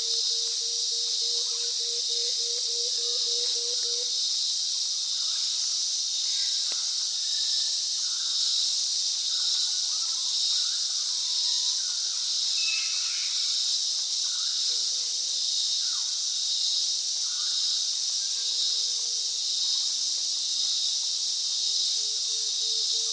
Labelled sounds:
Stephan's Emerald Dove (Chalcophaps stephani)
- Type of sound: call